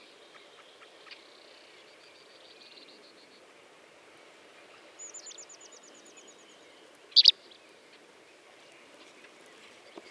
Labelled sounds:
American Grey Flycatcher (Empidonax wrightii)
- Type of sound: song